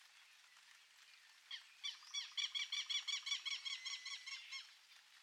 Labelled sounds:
Southern Lapwing (Vanellus chilensis)
- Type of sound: song
- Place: Cereté, Córdoba, Colombia
- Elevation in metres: 10
- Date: 2016-05-08 12:30
- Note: Heard from a low-density residential area with managed landscape adjacent to cattle pasture with scattered trees and hedges. Recording edited for clarity